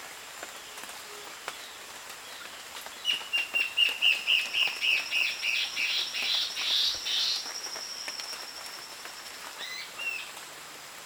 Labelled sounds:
Peruvian Warbling Antbird (Hypocnemis peruviana)
- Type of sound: song